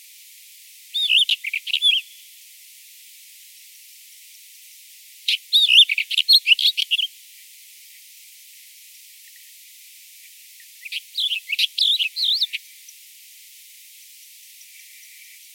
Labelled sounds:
Black Wheatear (Oenanthe leucura)
- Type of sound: song